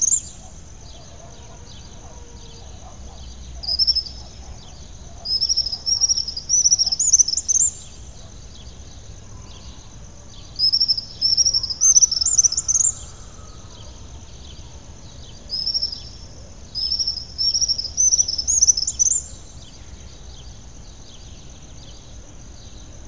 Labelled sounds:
Tropical Kingbird (Tyrannus melancholicus)
- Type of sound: song